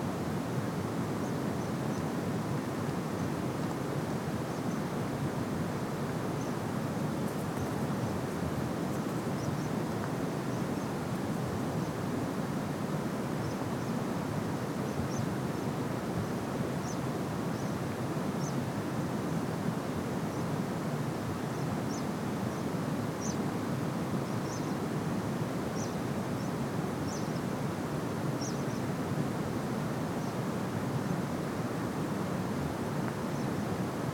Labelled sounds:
Pallas's Reed Bunting (Emberiza pallasi)
- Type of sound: alarm call